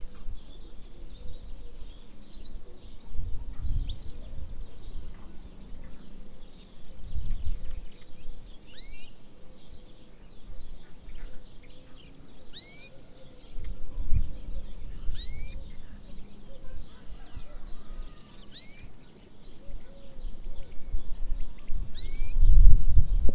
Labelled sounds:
Atlantic Canary (Serinus canaria)
- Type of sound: song
- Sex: male
- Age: adult
- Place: Quinta da Vinagreira, Angra do Heroísmo, Açores, Portugal
- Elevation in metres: 130
- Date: 2023-04-25 09:08